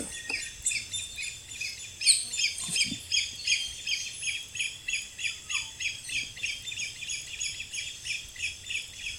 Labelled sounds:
African Pied Hornbill (Lophoceros fasciatus)
- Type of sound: call
- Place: Kakum National Park, Ghana
- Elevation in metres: 170
- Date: 2019-11-09 08:30